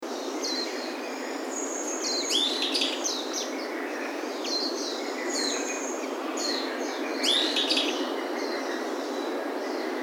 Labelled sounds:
Brown-eared Bulbul (Hypsipetes amaurotis)
- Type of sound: song
- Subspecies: amaurotis
- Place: Miyake-jima, lakeside (2), Japan
- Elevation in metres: 60
- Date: 2013-06-19 08:30
- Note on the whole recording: I believe that this must be the song of this species - the bird was on an exposed perch at the top of the canopy whilst making these vocalisations. Not completley sure if this is the correct subspecies. Tall deciduous woodland